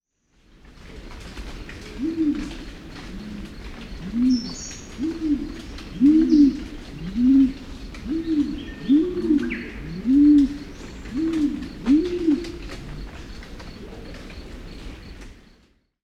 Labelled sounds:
White-headed Pigeon (Columba leucomela)
- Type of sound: song
- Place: Wallaman Falls Rd, Girringun National Park, Queensland, Australia
- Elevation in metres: 600
- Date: 2018-09-08 07:30